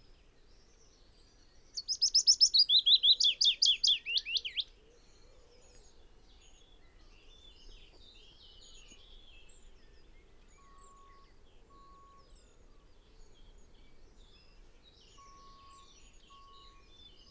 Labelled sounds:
Willow Warbler (Phylloscopus trochilus)
- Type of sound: song